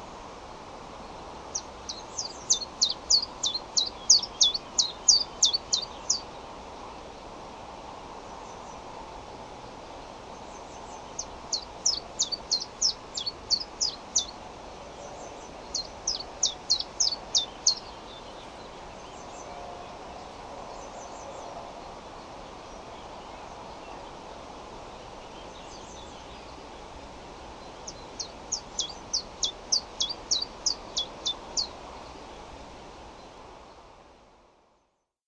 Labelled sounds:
Common Chiffchaff (Phylloscopus collybita)